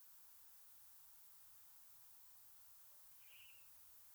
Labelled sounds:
Water Rail (Rallus aquaticus)
- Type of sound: nocturnal flight call
- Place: Arrondissement Brugge (near Brugge), West-Vlaanderen, Vlaams Gewest, Belgium
- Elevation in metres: 10
- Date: 2024-03-25 21:30